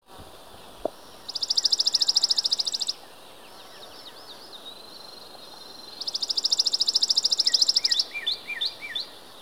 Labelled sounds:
Chipping Sparrow (Spizella passerina)
- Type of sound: song
- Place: Kerr Wildlife Management Area, Kerr County, Texas, United States
- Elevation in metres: 650
- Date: 2002-04-29 08:00